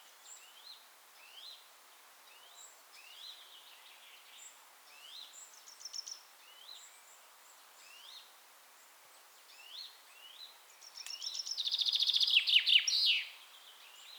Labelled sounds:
Common Chaffinch (Fringilla coelebs)
- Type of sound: song